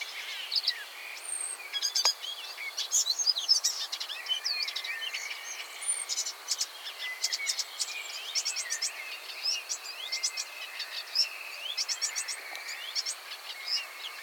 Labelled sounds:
Icterine Warbler (Hippolais icterina)
- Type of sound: song